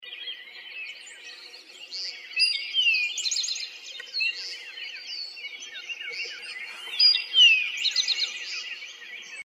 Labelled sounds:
Eastern Towhee (Pipilo erythrophthalmus)
- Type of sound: dawn song, duet, song
- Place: Busti, Chautauqua County, New York, United States
- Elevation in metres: 480
- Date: 2022-05-05 05:30